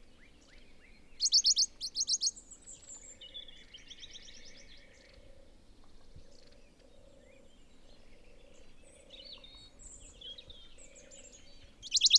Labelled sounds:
Western Bonelli's Warbler (Phylloscopus bonelli)
- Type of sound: song